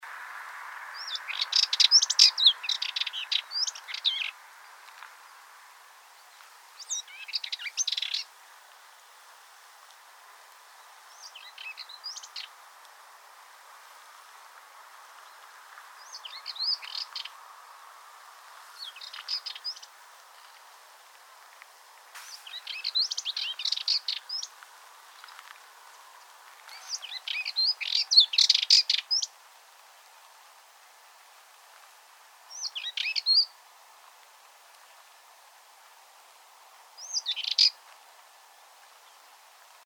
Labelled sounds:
Sardinian Warbler (Curruca melanocephala)
- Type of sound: song
- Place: Stavrovouni Monastery, Cyprus
- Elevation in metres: 650
- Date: 2022-04-25 18:30